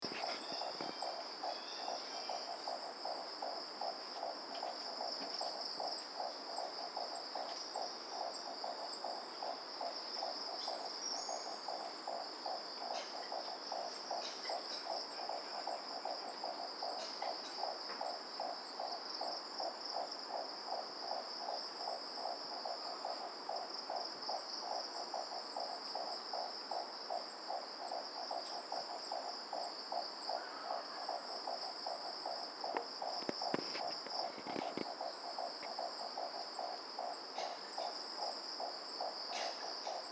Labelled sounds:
Large-tailed Nightjar (Caprimulgus macrurus)
- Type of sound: call, song
- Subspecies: bimaculatus
- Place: Singapore central catchment reserve, Singapore
- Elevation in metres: 30
- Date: 2017-01-28 19:30
- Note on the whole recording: 2 birds emerging at dusk to hawk over reservoir. Returned to tree cover for a few minutes and made this call. see also XC151699